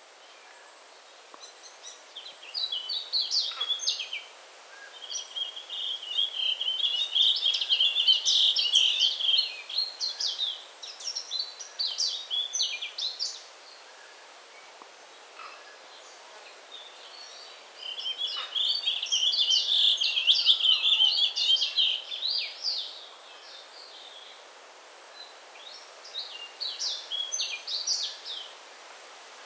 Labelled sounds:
Timor Blue Flycatcher (Cyornis hyacinthinus)
- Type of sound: song